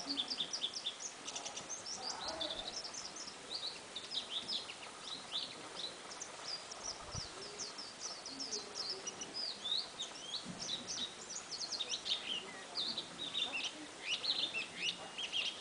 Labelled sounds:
Swinhoe's White-eye (Zosterops simplex)
- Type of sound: song